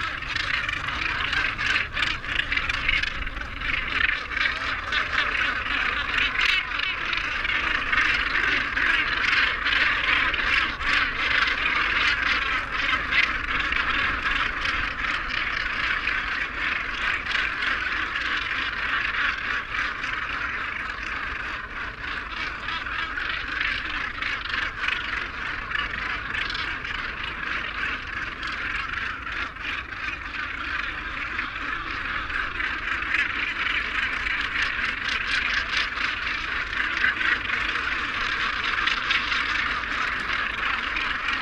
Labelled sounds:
Northern Gannet (Morus bassanus)